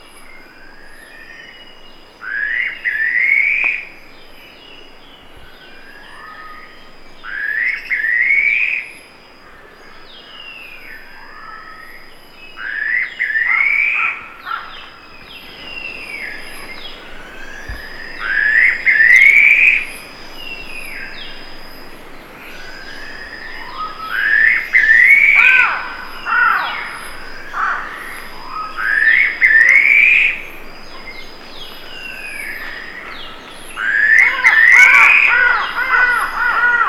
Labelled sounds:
Black-faced Pitta (Pitta anerythra)
- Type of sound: song